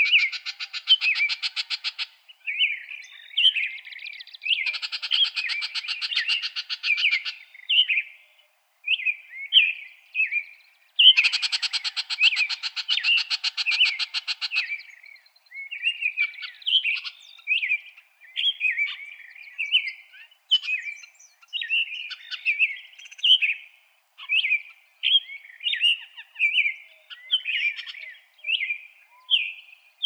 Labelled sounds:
Bullock's Oriole (Icterus bullockii)
- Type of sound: song